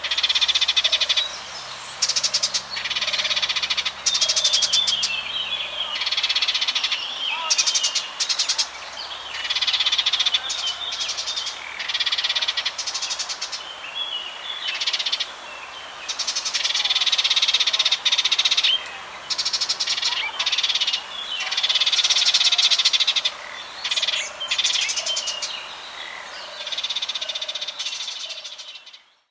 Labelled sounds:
Melodious Warbler (Hippolais polyglotta)
- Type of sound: alarm call